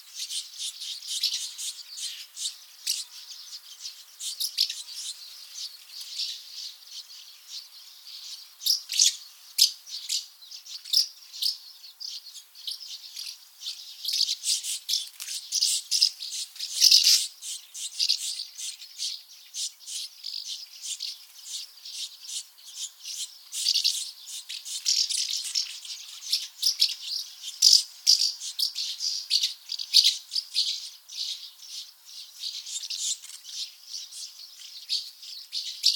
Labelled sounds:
Common House Martin (Delichon urbicum)